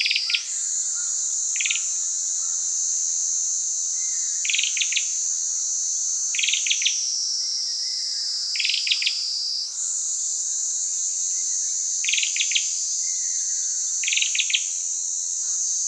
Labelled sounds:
Okinawa Robin (Larvivora namiyei)
- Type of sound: call